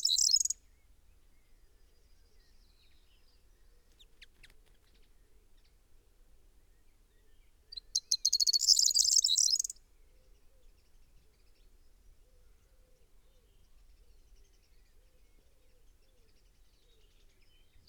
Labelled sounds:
Corn Bunting (Emberiza calandra)
- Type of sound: song